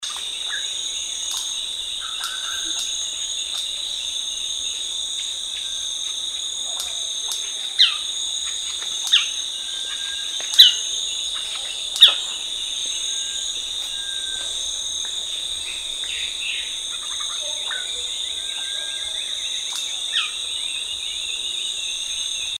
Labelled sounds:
Chestnut Wattle-eye (Platysteira castanea)
- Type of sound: call
- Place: Korup National Park, Cameroon
- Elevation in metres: 100
- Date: 2012-03-30
- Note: bird calling from thick understory with bill and wing snapping